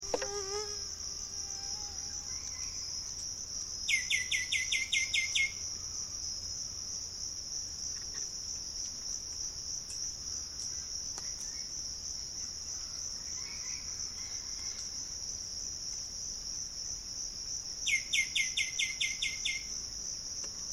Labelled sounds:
White-winged Becard (Pachyramphus polychopterus)
- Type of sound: song
- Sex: male
- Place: Tocantins, Brazil
- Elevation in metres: 220
- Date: 2009-02-24 09:00